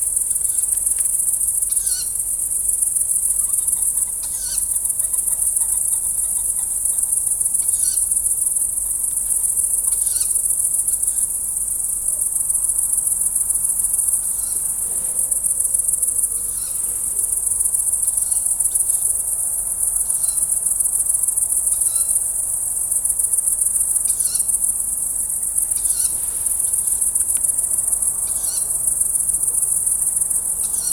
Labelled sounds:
Tawny Owl (Strix aluco)
- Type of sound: begging call
- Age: juvenile
- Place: Bratislava, Bratislava IV, Bratislava Region, Slovakia
- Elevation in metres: 140
- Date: 2022-06-23 22:00
- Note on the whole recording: normalized, high-passed, alluvial forest, background noise - from orthoptera, warm (+20 degrees Celsius), no wind